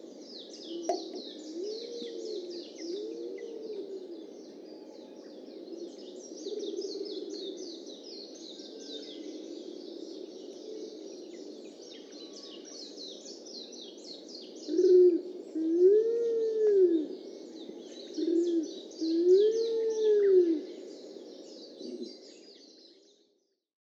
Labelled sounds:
Japanese Wood Pigeon (Columba janthina)
- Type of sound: song